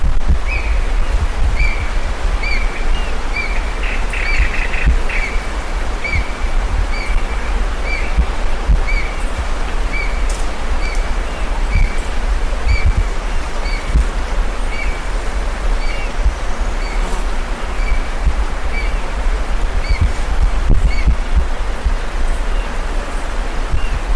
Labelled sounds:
Black-and-white Hawk-Eagle (Spizaetus melanoleucus)
- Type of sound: call
- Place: Trilha dos Tropeiros, Siderópolis, Santa Catarina, Brazil
- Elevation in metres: 550
- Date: 2015-08-30 14:00
- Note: Calling from montane forest